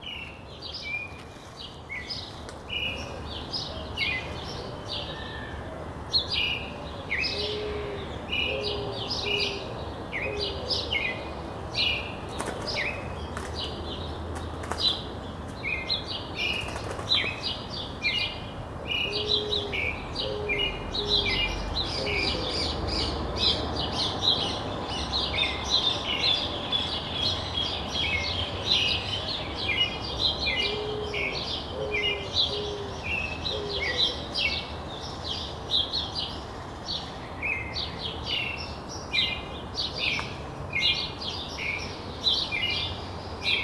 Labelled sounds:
Creamy-bellied Thrush (Turdus amaurochalinus)
- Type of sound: song
- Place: Rosario, Santa Fe, Argentina
- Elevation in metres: 30
- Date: 2021-08-22 07:30